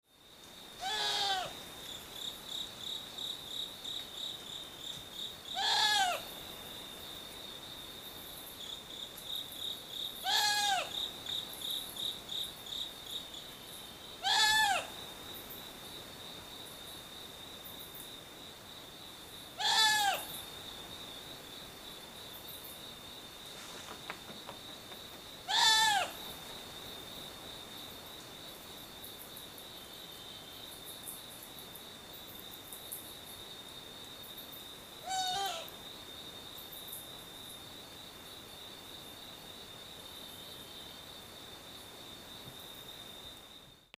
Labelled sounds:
Japanese Scops Owl (Otus semitorques)
- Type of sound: call
- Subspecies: pryeri
- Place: Nago, Okinawa, Japan
- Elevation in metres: 10
- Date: 2019-05-23 20:00
- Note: hoarse voice